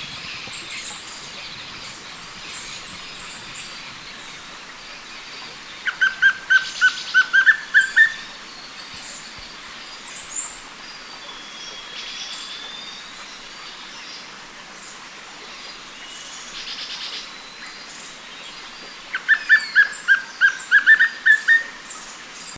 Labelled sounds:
Wing-barred Piprites (Piprites chloris)
- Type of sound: canto